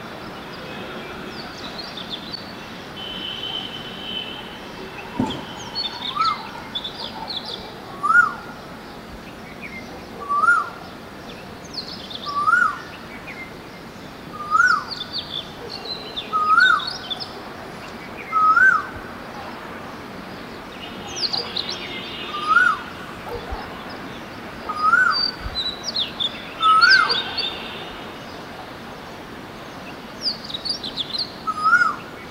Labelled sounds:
Asian Koel (Eudynamys scolopaceus)
- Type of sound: song